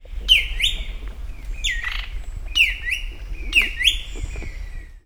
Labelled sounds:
Varzea Schiffornis (Schiffornis major)
- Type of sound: call
- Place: Anavilhanas NP, Novo Airão, Amazonas, Brazil
- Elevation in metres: 10
- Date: 2019-04-02 10:51
- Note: Igapo forest, low level. A group of some three birds